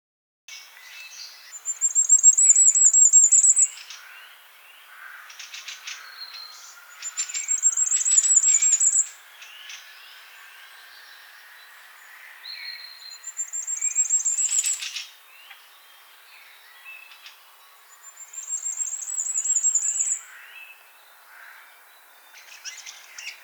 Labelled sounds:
Common Firecrest (Regulus ignicapilla)
- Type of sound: song
- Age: adult
- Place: Grünsink, near Hofstetten, Landsberg am Lech, Oberbayern, Bayern, Germany
- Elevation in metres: 650
- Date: 2022-04-13 08:40
- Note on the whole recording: in a little field forest where also Ardea cinerea breed and the first Cuckoo calls